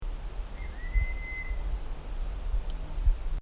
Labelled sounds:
Fan-tailed Cuckoo (Cacomantis flabelliformis)
- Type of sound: song
- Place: Mogo Creek, Yengo National Park, New South Wales, Australia
- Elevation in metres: 240
- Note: A less common song occasionally given by this species